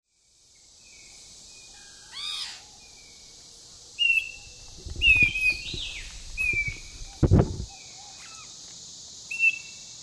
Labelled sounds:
Chestnut-backed Antbird (Poliocrania exsul)
- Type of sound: song
- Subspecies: occidentalis
- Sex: male
- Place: Carara NP (River trail), Puntarenas, Costa Rica
- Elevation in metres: 20
- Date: 2021-07-19 09:00